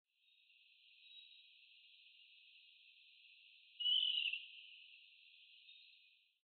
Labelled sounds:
Water Rail (Rallus aquaticus)
- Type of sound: call, flight call
- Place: Eemnes, Eemnes, Utrecht, Netherlands
- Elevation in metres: 0
- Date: 2019-04-25 05:54
- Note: bandpass filtered, hiss filtered, amplified single call. Bird not seen. Similar to XC436944